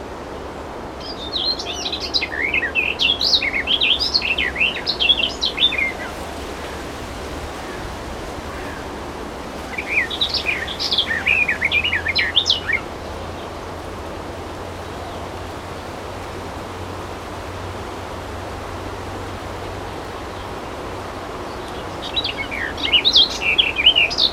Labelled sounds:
Garden Warbler (Sylvia borin)
- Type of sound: song